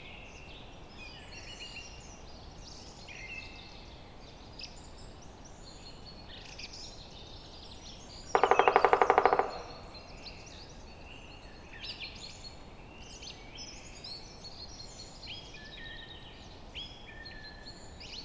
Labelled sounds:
Eurasian Three-toed Woodpecker (Picoides tridactylus)
- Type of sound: drumming